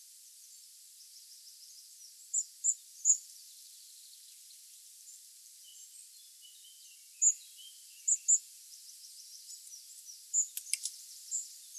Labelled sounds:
Eurasian Wren (Troglodytes troglodytes)
- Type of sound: begging call